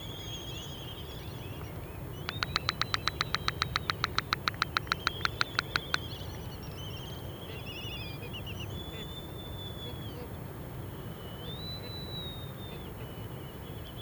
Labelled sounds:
Black-footed Albatross (Phoebastria nigripes)
- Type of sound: call